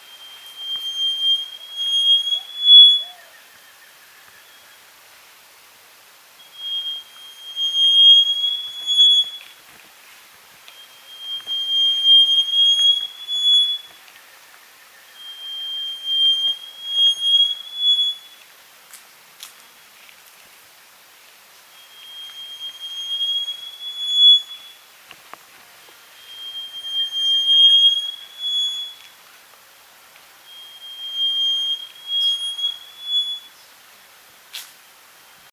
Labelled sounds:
Black-and-gold Cotinga (Lipaugus ater)
- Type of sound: song